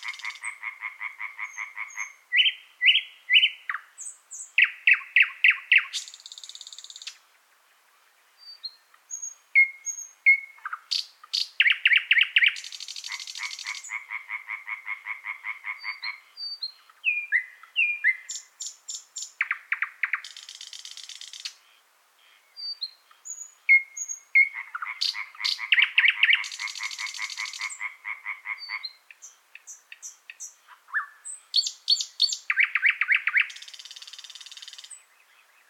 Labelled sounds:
Thrush Nightingale (Luscinia luscinia)
- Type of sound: song